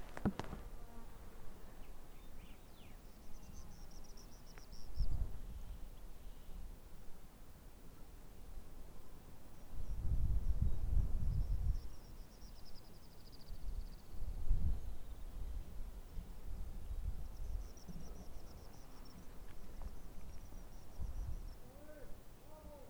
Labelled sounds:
Andean Swift (Aeronautes andecolus)
- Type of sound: flight call